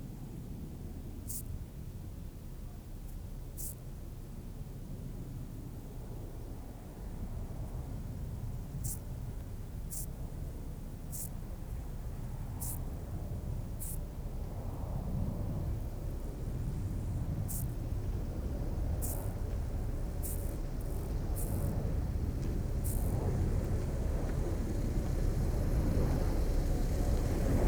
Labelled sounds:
Chorthippus mollis
- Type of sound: full song